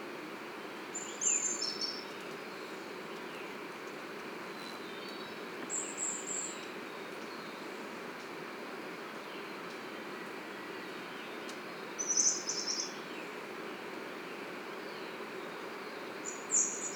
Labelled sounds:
Snowy-browed Flycatcher (Ficedula hyperythra)
- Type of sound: song